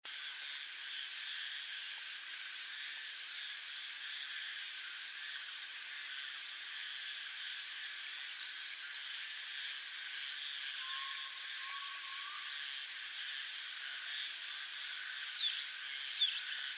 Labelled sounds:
Tropical Kingbird (Tyrannus melancholicus)
- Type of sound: song
- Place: Noaya, Madre de Dios, Peru
- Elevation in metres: 280
- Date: 2005-11-21 05:00